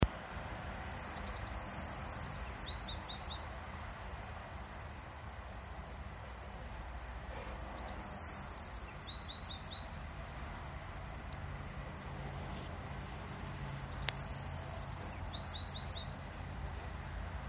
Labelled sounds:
Bewick's Wren (Thryomanes bewickii)
- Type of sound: song
- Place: Bonita, San Diego County, California, United States
- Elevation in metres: 60
- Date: 2016-06-01 10:00